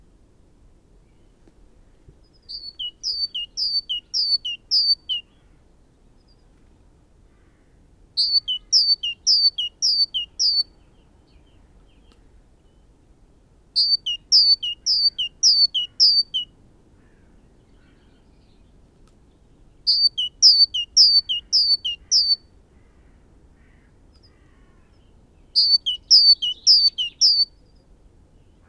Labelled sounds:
Great Tit (Parus major)
- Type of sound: song
- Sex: male
- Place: Ryedale District (near Helperthorpe), North Yorkshire, England, United Kingdom
- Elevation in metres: 80
- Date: 2014-03-22 06:55